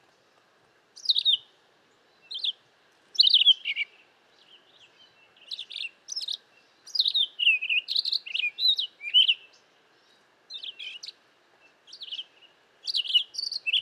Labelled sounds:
Townsend's Solitaire (Myadestes townsendi)